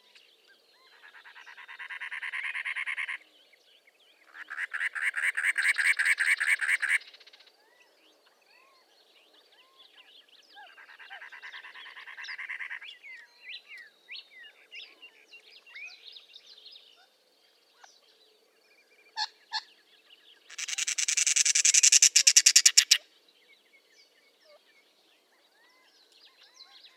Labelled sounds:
Gambel's Quail (Callipepla gambelii)